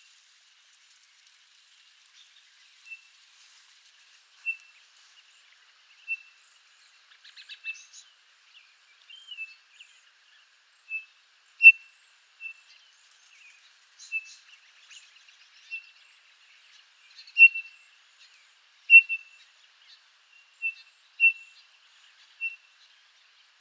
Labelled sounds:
Townsend's Solitaire (Myadestes townsendi)
- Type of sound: call